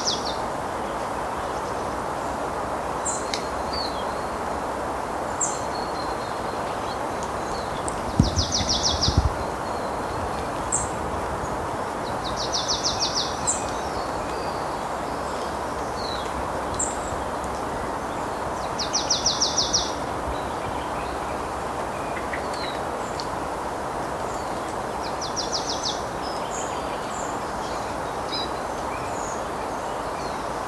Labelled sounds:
Marsh Tit (Poecile palustris)
- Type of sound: song